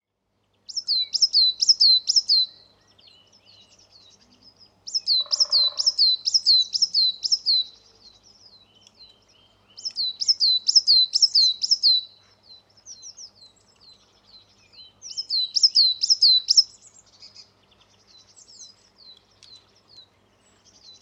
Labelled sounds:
Coal Tit (Periparus ater)
- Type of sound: song
- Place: Bådahällan, Umeå Municipality, Västerbotten County, Sweden
- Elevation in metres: 0
- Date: 2023-02-19 08:00